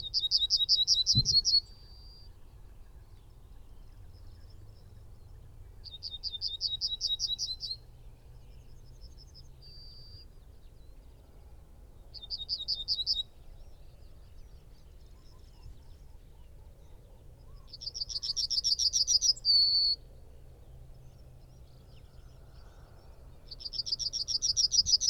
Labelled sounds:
Yellowhammer (Emberiza citrinella)
- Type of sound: song